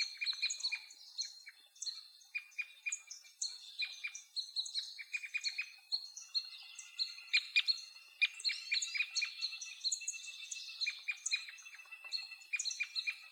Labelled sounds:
Red Crossbill (Loxia curvirostra)